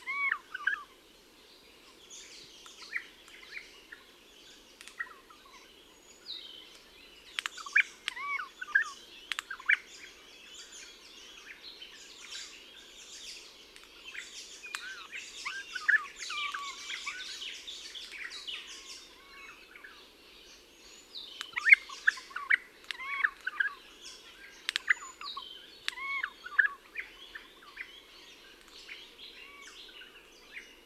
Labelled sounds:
Regent Honeyeater (Anthochaera phrygia)